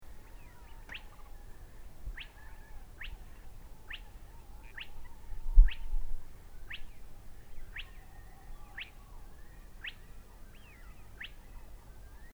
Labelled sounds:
Spotted Crake (Porzana porzana)
- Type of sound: call
- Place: Wheldrake, York, England, United Kingdom
- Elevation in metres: 10
- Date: 2022-04-08 05:00
- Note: Calls from bird at edge of wetland; calls can be much less frequent than this